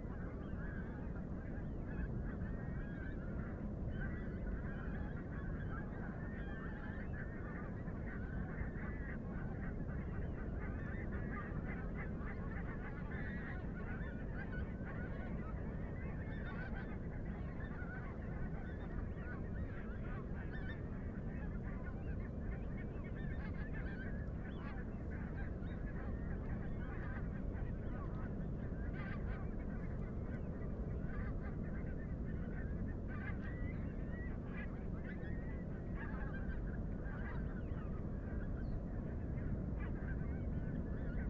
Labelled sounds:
Pink-footed Goose (Anser brachyrhynchus)